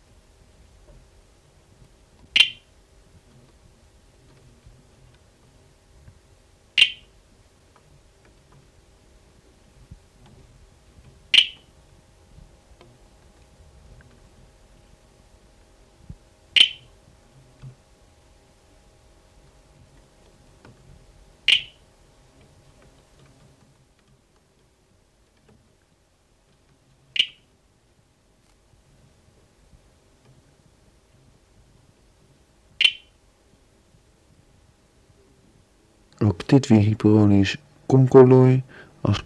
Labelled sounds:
Variable Reed Frog (Hyperolius concolor)